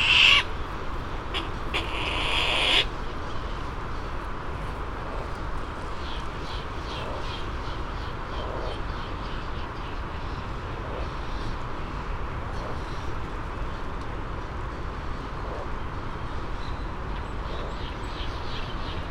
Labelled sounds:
Bonin Petrel (Pterodroma hypoleuca)